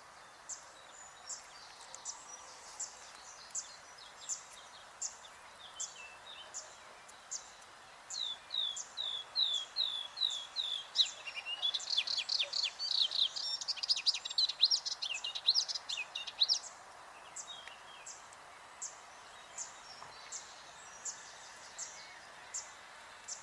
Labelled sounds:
Melodious Warbler (Hippolais polyglotta)